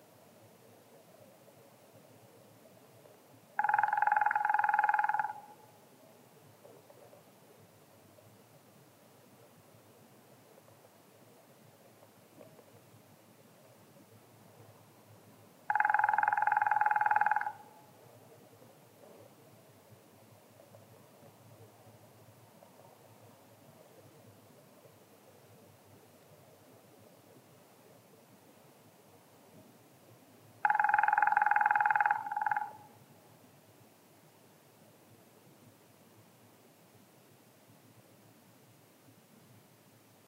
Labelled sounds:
Grey-headed Woodpecker (Picus canus)
- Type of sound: drumming